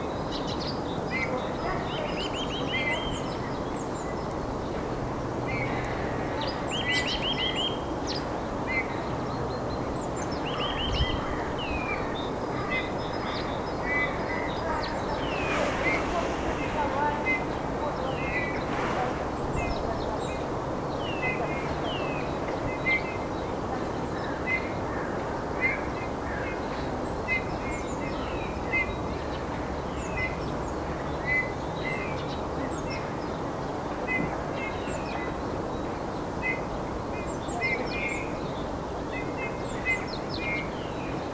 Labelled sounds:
Eurasian Bullfinch (Pyrrhula pyrrhula)
- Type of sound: song